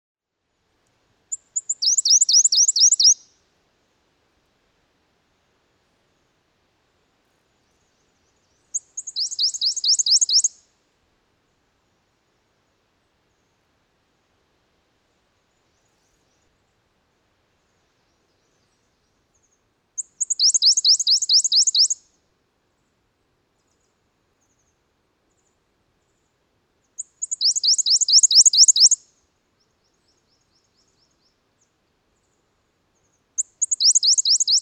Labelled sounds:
Western Crowned Warbler (Phylloscopus occipitalis)
- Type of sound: song
- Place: Lidder Valley, left bank upstream from Lidderwat, Jammu and Kashmir, India
- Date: 2019-06-23 7:47